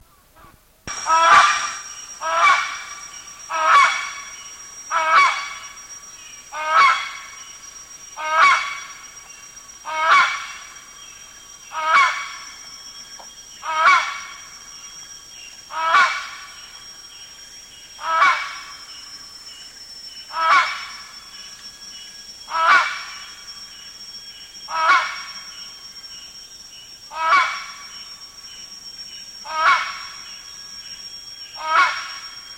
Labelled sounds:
Rhinoceros Hornbill (Buceros rhinoceros)
- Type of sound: call
- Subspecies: borneoensis
- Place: Sabah; Danum Valley, near the Bole River, Malaysia
- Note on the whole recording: Previously published on AVoCet as AV4874. Certainty: 100%. ID determined by: seen. GPS: rough estimate from Google Earth. alarm call Recorded Sep 1990